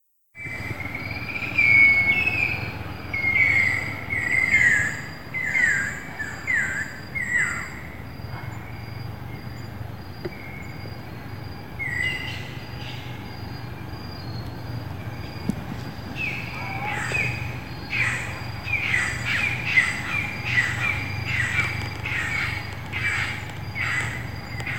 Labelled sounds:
Spotted Wood Kingfisher (Actenoides lindsayi)
- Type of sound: song
- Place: Mount Makiling, Luzon, Philippines
- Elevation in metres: 1000
- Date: 2016-02-19 05:00